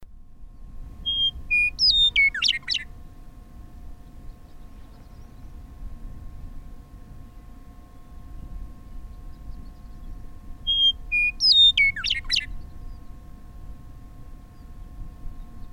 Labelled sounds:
Western Meadowlark (Sturnella neglecta)
- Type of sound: song
- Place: Ethridge, Toole County, Montana, United States
- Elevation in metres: 1100
- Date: 2016-05-02 10:10